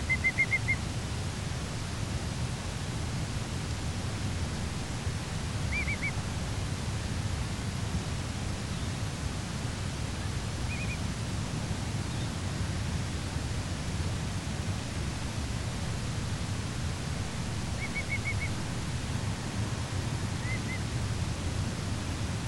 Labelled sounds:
Eurasian Whimbrel (Numenius phaeopus)
- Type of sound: nocturnal flight call